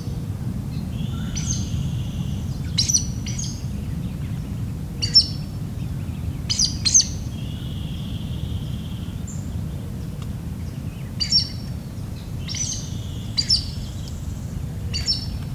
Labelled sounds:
Pale-mandibled Aracari (Pteroglossus erythropygius)
- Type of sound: call